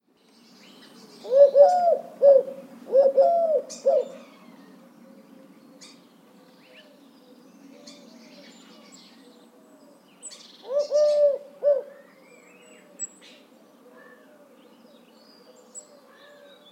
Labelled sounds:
Eurasian Collared Dove (Streptopelia decaocto)
- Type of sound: call
- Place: Basildon District (near Billericay), Essex, England, United Kingdom
- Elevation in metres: 90
- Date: 2016-02-27 07:30
- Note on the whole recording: Calling from a vantage point